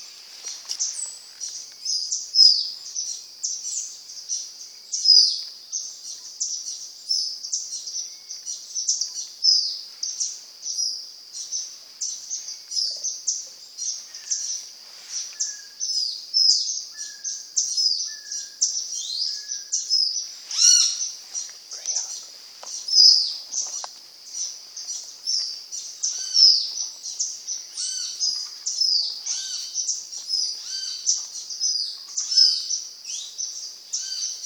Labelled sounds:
Crimson-collared Tanager (Ramphocelus sanguinolentus)
- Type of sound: call